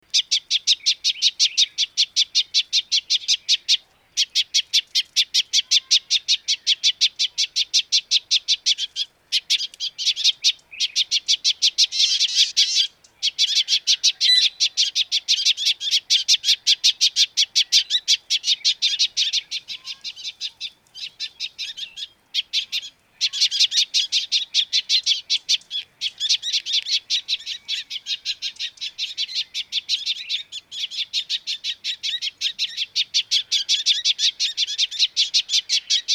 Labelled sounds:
Hunter's Sunbird (Chalcomitra hunteri)
- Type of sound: call
- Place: Dawa River, Ethiopia
- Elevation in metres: 750
- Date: 2015-01-05 06:50
- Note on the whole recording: calls from a male bird mobbing a Pearl-spotted Owlet. Both the owlet and the sunbird were most of the way up a large tree in dense thornscrub